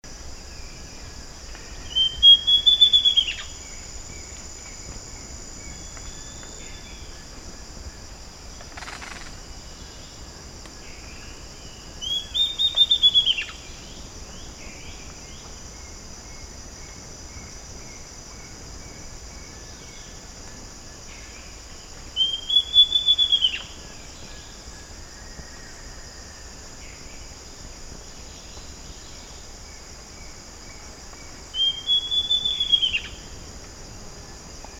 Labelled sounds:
Southern Chestnut-tailed Antbird (Sciaphylax hemimelaena)
- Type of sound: song
- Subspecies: pallens
- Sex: male
- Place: Machadinho d'Oeste, Rondônia, Brazil
- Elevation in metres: 120
- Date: 2014-01-27 09:30